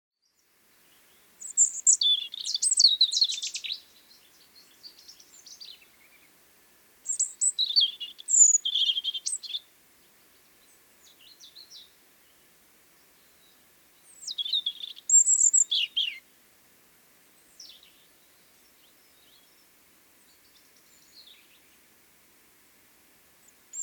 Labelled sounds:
European Robin (Erithacus rubecula)
- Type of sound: song
- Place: Groot Rietveld, Kallo, Oost-Vlaanderen, Belgium
- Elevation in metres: 0
- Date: 2020-10-17 10:30